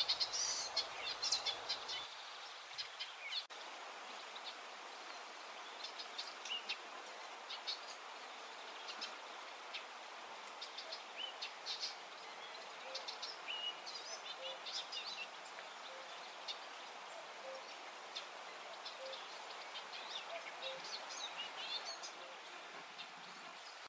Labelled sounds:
Western Olivaceous Warbler (Iduna opaca)
- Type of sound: song